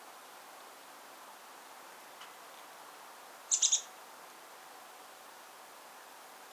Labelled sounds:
Song Thrush (Turdus philomelos)
- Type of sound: alarm call, flight call
- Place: Ida Gerhard, Netherlands
- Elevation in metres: 10
- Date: 2021-10-09 00:31